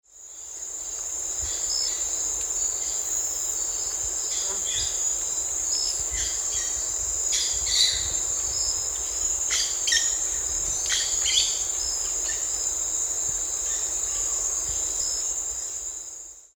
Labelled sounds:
Rose-faced Parrot (Pyrilia pulchra)
- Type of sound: flight call
- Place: Esmeraldas: Playa de Oro, village and vicinity, Río Santiago, Ecuador
- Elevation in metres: 300
- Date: 1996-11-24
- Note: Moore et al. 2013: Bird Sounds of Ecuador DVD Small group